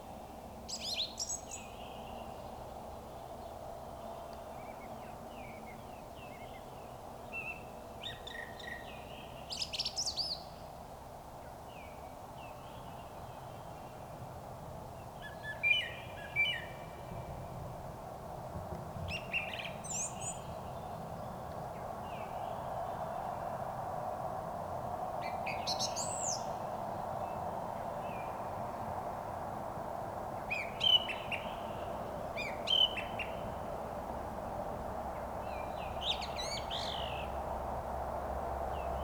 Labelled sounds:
Song Thrush (Turdus philomelos)
- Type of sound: song